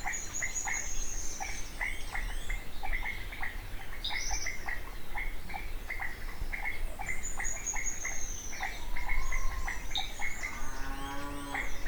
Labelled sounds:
Ash-browed Spinetail (Cranioleuca curtata)
- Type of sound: song